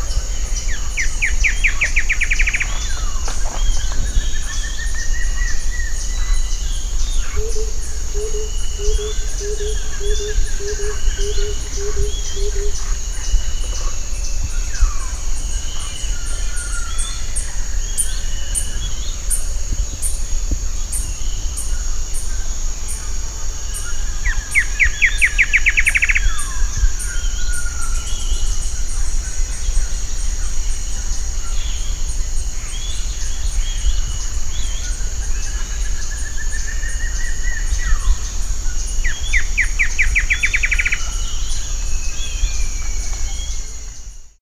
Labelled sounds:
Dugand's Antwren (Herpsilochmus dugandi)
- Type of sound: song